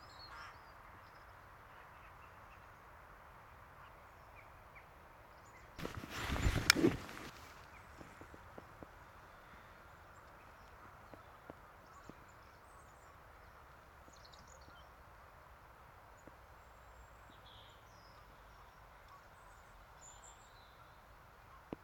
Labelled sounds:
Common Firecrest (Regulus ignicapilla)
- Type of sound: call